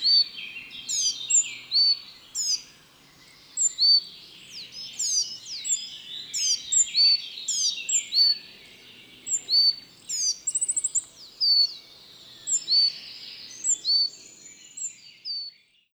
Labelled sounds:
Coal Tit (Periparus ater)
- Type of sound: call